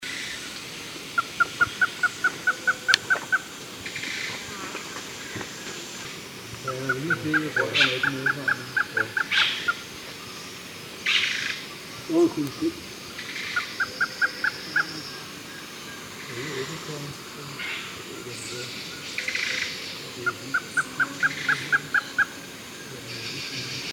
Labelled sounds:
Blue-crowned Trogon (Trogon curucui)
- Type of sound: female song
- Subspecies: peruvianus
- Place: Sucumbíos: 'La Selva Jungle Lodge', n bank Río Napo, Ecuador
- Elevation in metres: 230
- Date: 1992-09-09 8:25